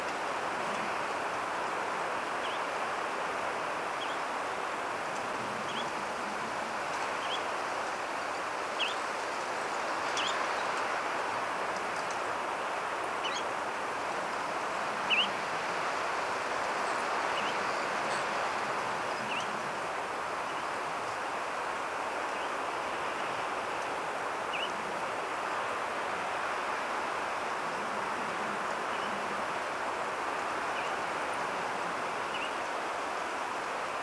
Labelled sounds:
Spotted Redshank (Tringa erythropus)
- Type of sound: nocturnal flight call
- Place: Arrondissement d'Arles (near Arles), Bouches-du-Rhone, Provence-Alpes-Côte d'Azur, France
- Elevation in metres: 0
- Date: 2022-04-09 05:00